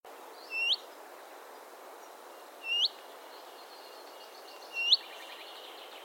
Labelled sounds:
Willow Warbler (Phylloscopus trochilus)
- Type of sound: call
- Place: Chablais de Cudrefin, VD, Switzerland
- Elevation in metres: 420
- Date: 2018-04-26 10:00